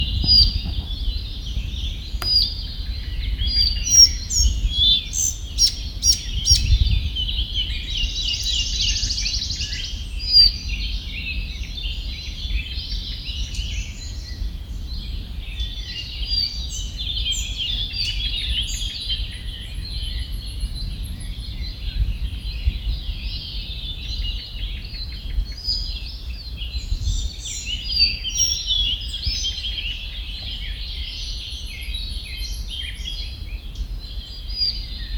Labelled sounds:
Collared Flycatcher (Ficedula albicollis)
- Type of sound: song
- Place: Magić Mala, Općina Nova Kapela, Brod-Posavina County, Croatia
- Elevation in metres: 90
- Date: 2022-04-28 10:00